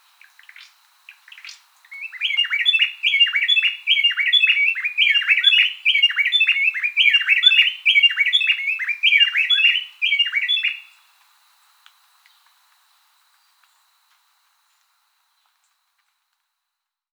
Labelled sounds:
Grey-breasted Wood Wren (Henicorhina leucophrys)
- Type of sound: song
- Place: Pichincha: ridge between Río Mindo and Río Nambillo, 3 km SE Mindo, Ecuador
- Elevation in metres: 1600
- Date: 2023-01-20 09:30